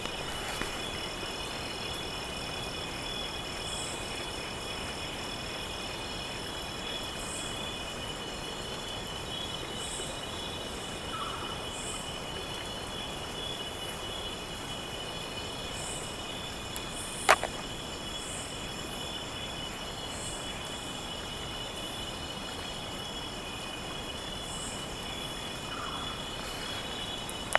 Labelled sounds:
Bornean Frogmouth (Batrachostomus mixtus)
- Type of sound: call
- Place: Paya Maga, Sarawak, Borneo, Malaysia
- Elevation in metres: 870
- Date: 2018-05-06 05:00